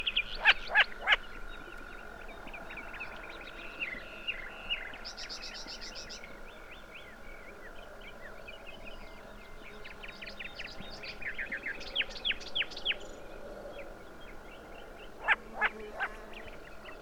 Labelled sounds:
Long-eared Owl (Asio otus)
- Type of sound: excitement call
- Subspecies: otus
- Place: Shygan, Kazakhstan
- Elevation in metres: 886
- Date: 2011-05-28 19:41